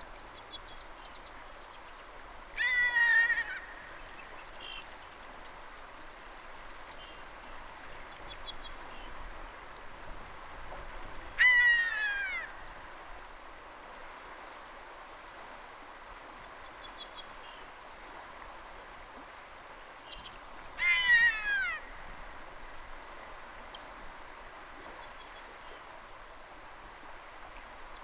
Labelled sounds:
Long-legged Buzzard (Buteo rufinus)
- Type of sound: alarm call